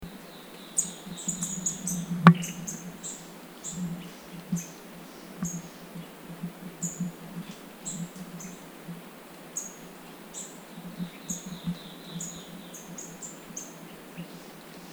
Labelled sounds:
White-browed Foliage-gleaner (Anabacerthia amaurotis)
- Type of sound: call
- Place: Sítio da Mara, São Paulo, Brazil
- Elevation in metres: 850
- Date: 2012-07-19 07:30
- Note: também depositado no FNJV sob número 30118